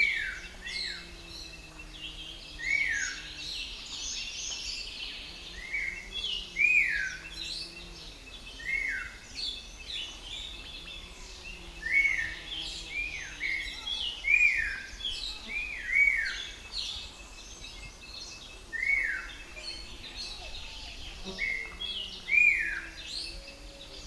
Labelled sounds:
Sao Tome Thrush (Turdus olivaceofuscus)
- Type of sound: song